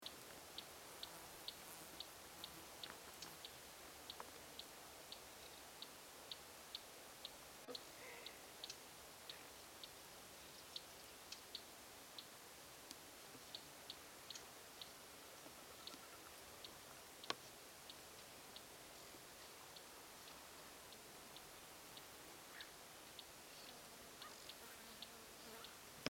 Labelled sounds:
Bearded Reedling (Panurus biarmicus)
- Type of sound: call
- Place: Häädemeeste Parish, Pärnu County, Estonia
- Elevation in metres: 0
- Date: 2014-08-18 08:00